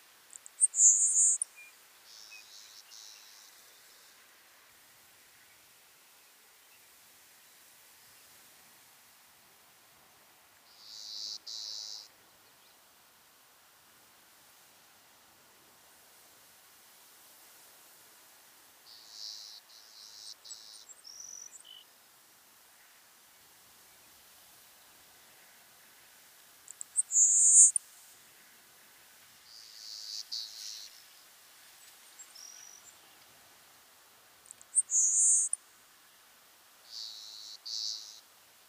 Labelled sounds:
LeConte's Sparrow (Ammospiza leconteii)
- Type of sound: song